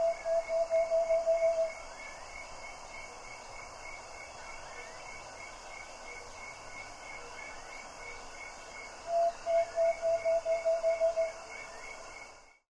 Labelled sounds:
Yellow-spotted Barbet (Buccanodon duchaillui)
- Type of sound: song